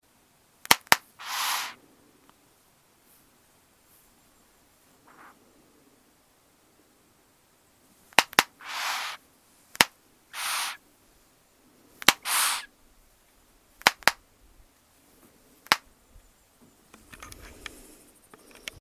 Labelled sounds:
Long-eared Owl (Asio otus)
- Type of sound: alarm call
- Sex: male
- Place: Neretas pagasts, Nereta Municipality, Latvia
- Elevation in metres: 100
- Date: 2016-09-04 03:20